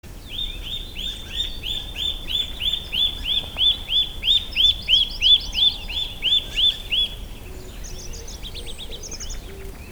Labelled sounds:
Eurasian Nuthatch (Sitta europaea)
- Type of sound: call, song
- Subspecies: amurensis
- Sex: male
- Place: Gornyy Khutor, Chernigovskiy rayon, Primorskiy kray, Russian Federation
- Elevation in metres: 180
- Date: 2015-04-21 06:30